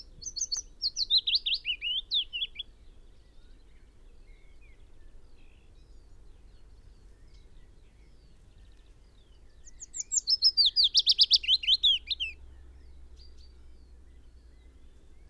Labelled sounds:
Willow Warbler (Phylloscopus trochilus)
- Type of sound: song